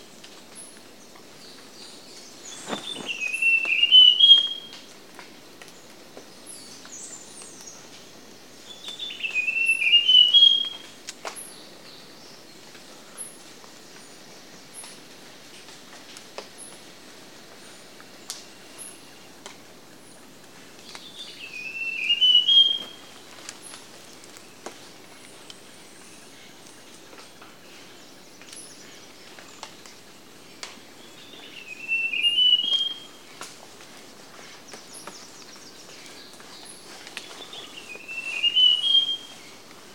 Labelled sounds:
Russet-crowned Warbler (Myiothlypis coronata)
- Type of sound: song
- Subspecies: orientalis
- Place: Cabañas San Isidro, Cosanga, Napo, Ecuador
- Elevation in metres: 2100
- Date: 2017-11-12 11:00